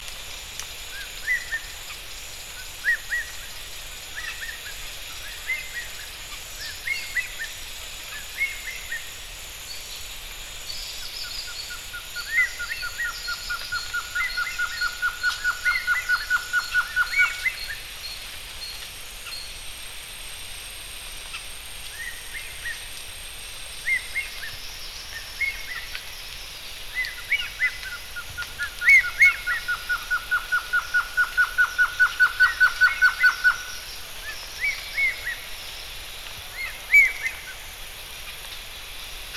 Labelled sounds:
Ornate Hawk-Eagle (Spizaetus ornatus)
- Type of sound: call
- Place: Rio Cristalino Jungle Lodge, Mato Grosso, Brazil
- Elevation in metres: 200
- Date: 2005-07-23 14:00
- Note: ID certainty 90%. (Archiv. tape 373 side B track 40 seq. C)